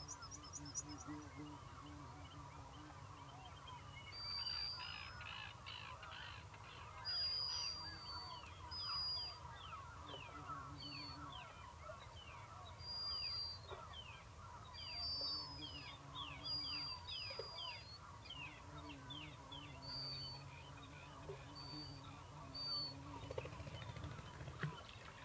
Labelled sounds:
Black Guillemot (Cepphus grylle)